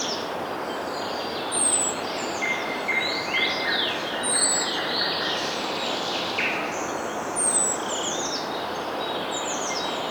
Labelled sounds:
European Robin (Erithacus rubecula)
- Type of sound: alarm call